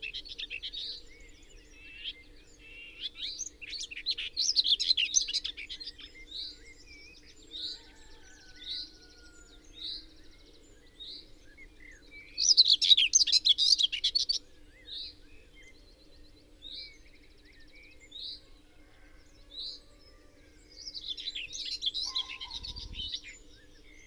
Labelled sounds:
Common Whitethroat (Curruca communis)